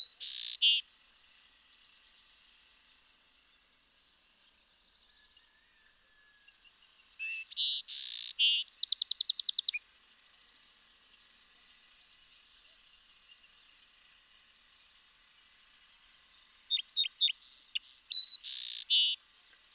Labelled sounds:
Song Sparrow (Melospiza melodia)
- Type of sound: song